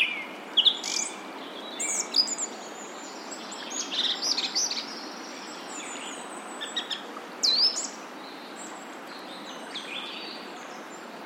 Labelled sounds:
Song Thrush (Turdus philomelos)
- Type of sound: song